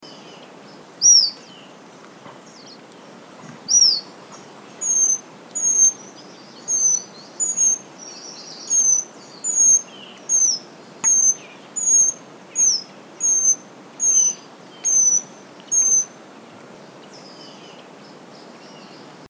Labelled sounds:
Gould's Shortwing (Heteroxenicus stellatus)
- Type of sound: call
- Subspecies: stellatus
- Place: Mishmi, above Hunli (3), Arunachal Pradesh, India
- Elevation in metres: 2400
- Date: 2013-04-08 15:07
- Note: Although not seen whilst making this recording, Gould's Shortwing was seen at this location about 9am and comparison of the sonogram with other recordings of this species (on XC and elsewhere) confirms the identity. Different bird to XC156816, XC156834. Recorded at c 2,200m in an area of slope with bamboo, scrub and tall grasses